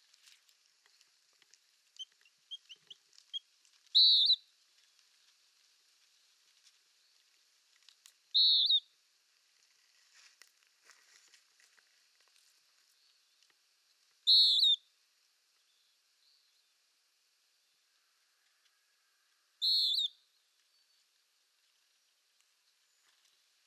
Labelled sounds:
Western Wood Pewee (Contopus sordidulus)
- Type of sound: call